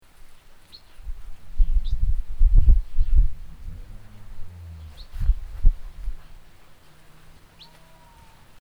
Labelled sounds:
European Pied Flycatcher (Ficedula hypoleuca)
- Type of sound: call
- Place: Quendale, Shetland Islands, Scotland, United Kingdom
- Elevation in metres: 10
- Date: 2022-09-10 16:00